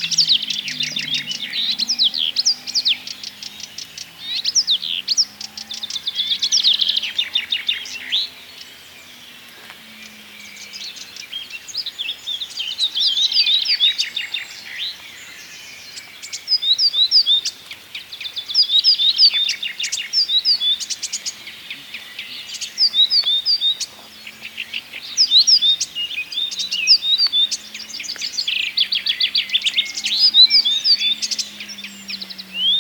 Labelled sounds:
Blyth's Reed Warbler (Acrocephalus dumetorum)
- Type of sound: song